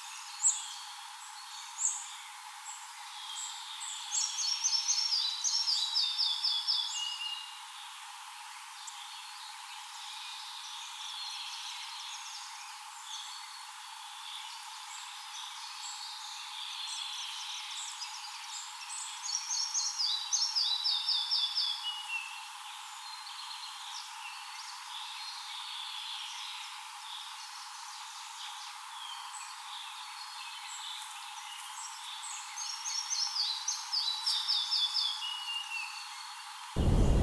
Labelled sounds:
Red-breasted Flycatcher (Ficedula parva)
- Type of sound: song